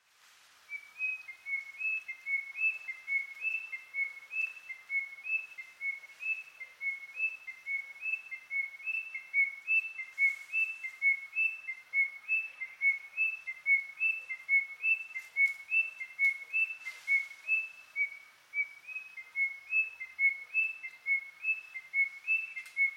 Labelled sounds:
Rüppell's Robin-Chat (Cossypha semirufa)
- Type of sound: song
- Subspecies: intercedens
- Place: Maruri, Nairobi, Kenya
- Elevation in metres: 1600
- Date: 2015-12-07 18:00
- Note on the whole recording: ID by J. Bradley